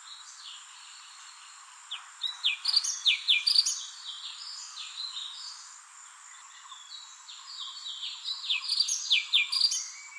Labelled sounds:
Orange-bellied Leafbird (Chloropsis hardwickii)
- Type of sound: song